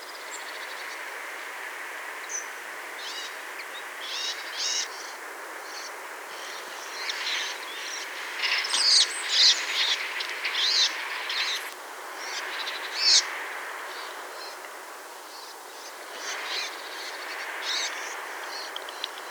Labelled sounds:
Eurasian Blackcap (Sylvia atricapilla)